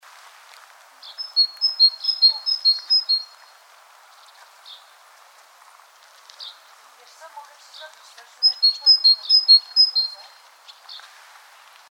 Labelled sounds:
Great Tit (Parus major)
- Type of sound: song
- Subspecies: aphrodite
- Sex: male
- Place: Headland, Paphos, Cyprus
- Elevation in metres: 10
- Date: 2022-04-21 10:30